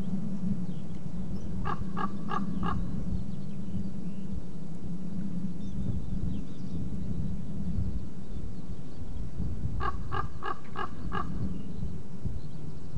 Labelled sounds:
Northern Raven (Corvus corax)
- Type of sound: call